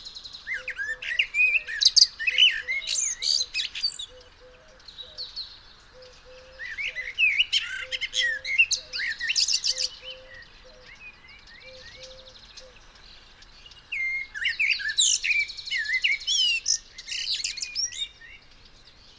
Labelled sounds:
Common Blackbird (Turdus merula)
- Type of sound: song
- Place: En Hod East (near Ein Hod), Hadera, Haifa District, Israel
- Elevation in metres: 140
- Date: 2019-04-08 07:00
- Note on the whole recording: wildtronics mono amplified Tascam DR05 audacity normalized -2db, Dawn